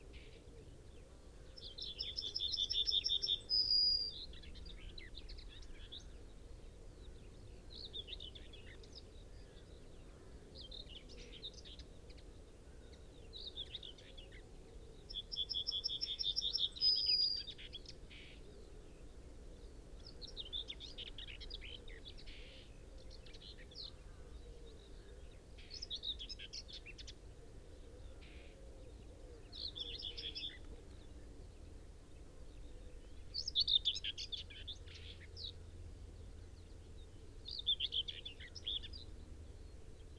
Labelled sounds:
Yellowhammer (Emberiza citrinella)
- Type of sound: song
- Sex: male
- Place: Ryedale District (near Helperthorpe), North Yorkshire, England, United Kingdom
- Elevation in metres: 80
- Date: 2015-06-15 05:47